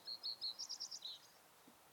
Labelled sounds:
Common Reed Bunting (Emberiza schoeniclus)
- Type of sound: song
- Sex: male
- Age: adult
- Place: Port-le-Grand, Somme, Hauts-de-France, France
- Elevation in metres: 0
- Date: 2020-05-11 13:13